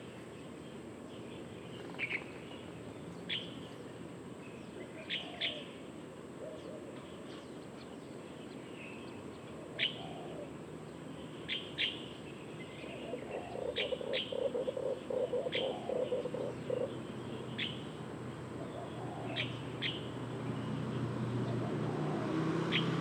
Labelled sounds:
Light-vented Bulbul (Pycnonotus sinensis)